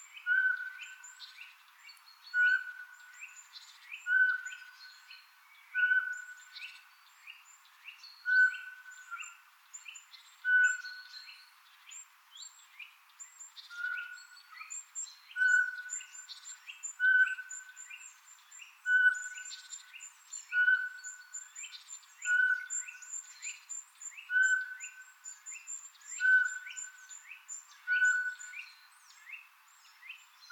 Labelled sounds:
Eurasian Pygmy Owl (Glaucidium passerinum)
- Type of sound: song
- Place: Neustadt bei Coburg, Oberfranken, Bayern, Germany
- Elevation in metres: 340
- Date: 2022-03-30 18:30